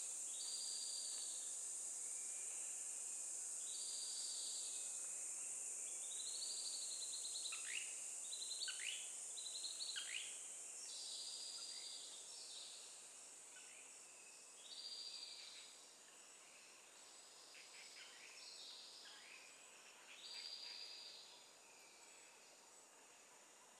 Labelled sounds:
Blue-crowned Manakin (Lepidothrix coronata)
- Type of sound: call, song
- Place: Bahía Drake (near Rancho Quemado), Osa, Provincia de Puntarenas, Costa Rica
- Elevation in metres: 40
- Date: 2024-01-12 06:30